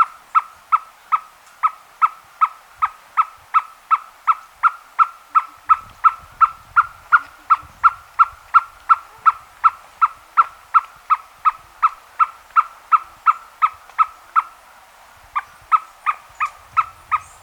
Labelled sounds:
Blackish Tapaculo (Scytalopus latrans)
- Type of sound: song